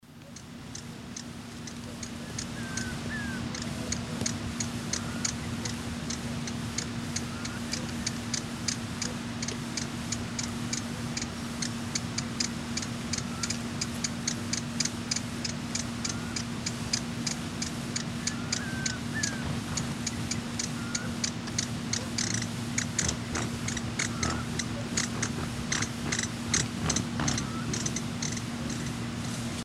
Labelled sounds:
Amazilia Hummingbird (Amazilis amazilia)
- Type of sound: call, feeding call
- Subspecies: azuay
- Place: Azuay: upper Yunguilla Valley, Ecuador
- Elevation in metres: 1900
- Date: 2001-03-19 13:10